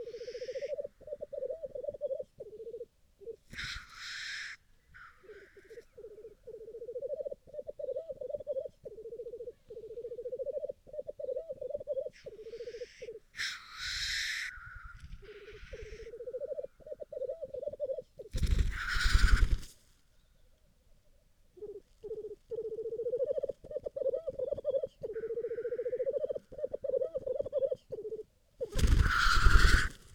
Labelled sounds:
Black Grouse (Lyrurus tetrix)